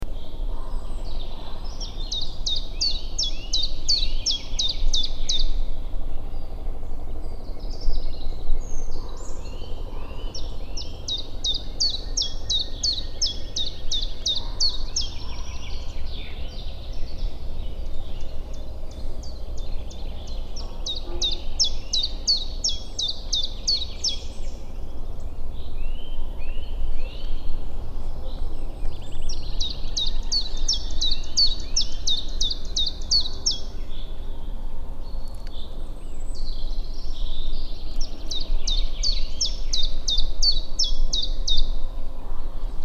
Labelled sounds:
Common Chiffchaff (Phylloscopus collybita)
- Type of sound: song
- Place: Chlebowo, Wielkopolskie Voivodeship, Poland
- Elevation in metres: 70
- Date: 2013-05-02 07:00